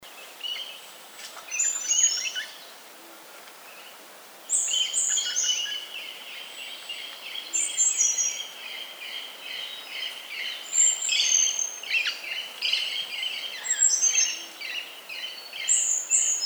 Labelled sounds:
Snowy-browed Flycatcher (Ficedula hyperythra)
- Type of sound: song
- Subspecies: jugosae
- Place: Sulawesi, Lore Lindu, mid levels, Anaso Trail, North Lore, Poso, Indonesia
- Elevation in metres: 2100
- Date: 2014-08-15 06:50
- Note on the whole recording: first part of call also has Yellow-breasted Racket-tails overlaying the sounds of the flycatcher